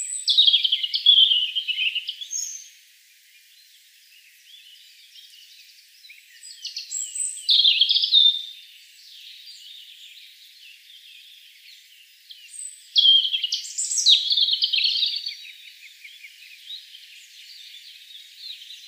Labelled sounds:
European Robin (Erithacus rubecula)
- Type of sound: song